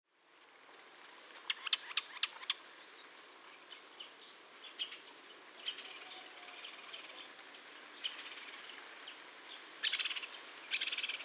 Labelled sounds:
Sind Woodpecker (Dendrocopos assimilis)
- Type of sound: call
- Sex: female, male
- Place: Minab, Hormozgan Province, Iran
- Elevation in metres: 40
- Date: 2017-04-10 15:46
- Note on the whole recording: Playback of Syrian Woodpecker used